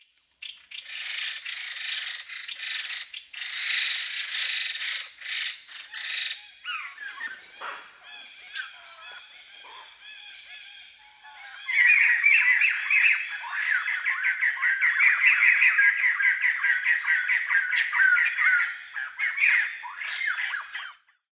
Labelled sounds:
White-crested Laughingthrush (Garrulax leucolophus)
- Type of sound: call
- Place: Huai Kha Khaeng Wildlife Sanctuary, Amphoe Mae Poen, Chang Wat Nakhon Sawan, Thailand
- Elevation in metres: 220
- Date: 2014-12-08 16:30
- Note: Group calling